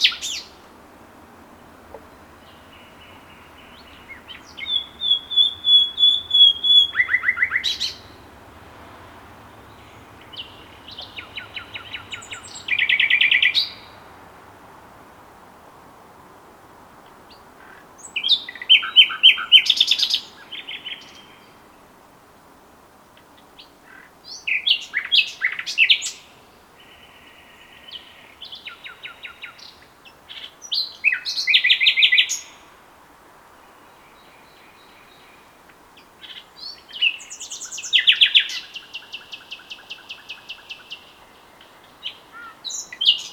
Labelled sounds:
Common Nightingale (Luscinia megarhynchos)
- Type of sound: song